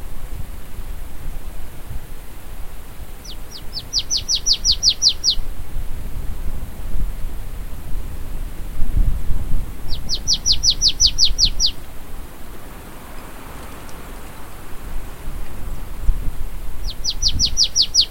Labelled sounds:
Marsh Tit (Poecile palustris)
- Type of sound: song